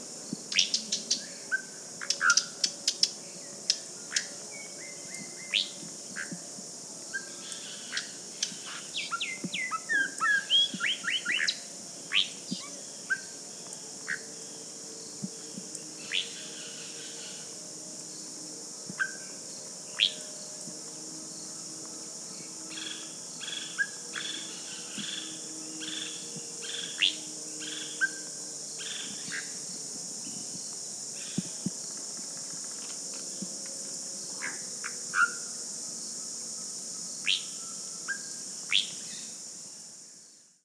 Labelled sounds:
Banded Wren (Thryophilus pleurostictus)
- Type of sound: call
- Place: La Ensenada Lodge, Puntarenas, Costa Rica
- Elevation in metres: 20
- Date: 2022-04-23 09:00